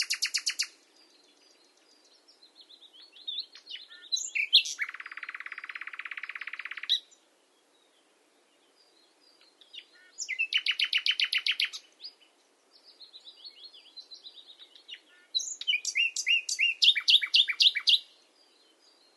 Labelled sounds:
Common Nightingale (Luscinia megarhynchos)
- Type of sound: song